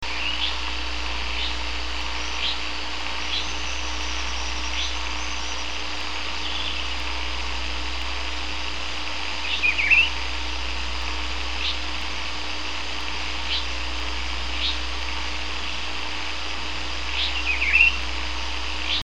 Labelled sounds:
House Wren (Troglodytes aedon)
- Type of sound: call, song
- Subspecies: musculus
- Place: Brazil Praia do Gamela, Sirinhaém, Pernambuco, Brazil
- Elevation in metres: 0
- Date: 2006-09-24 6:00